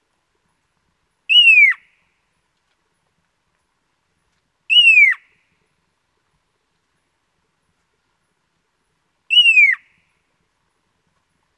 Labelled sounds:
Ocellated Tapaculo (Acropternis orthonyx)
- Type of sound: song